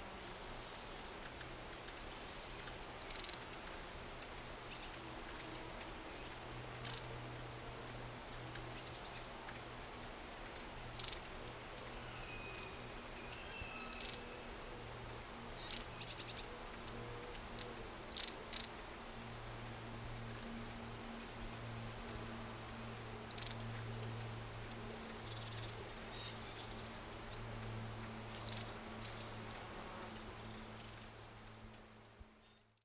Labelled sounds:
Long-tailed Tit (Aegithalos caudatus)